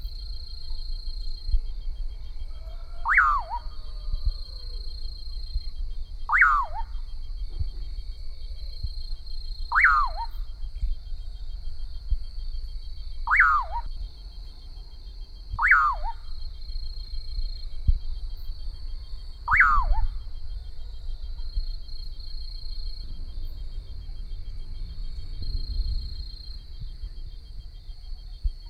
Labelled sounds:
Pauraque (Nyctidromus albicollis)
- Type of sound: song